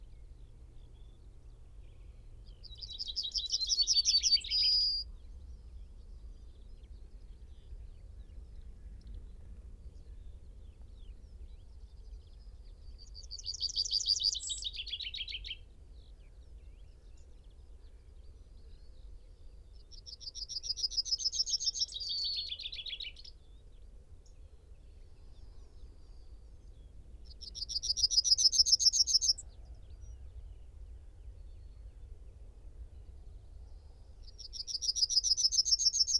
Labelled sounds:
Yellowhammer (Emberiza citrinella)
- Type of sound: song
- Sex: male
- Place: Ryedale District (near West Lutton), North Yorkshire, England, United Kingdom
- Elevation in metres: 100
- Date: 2015-03-19 06:18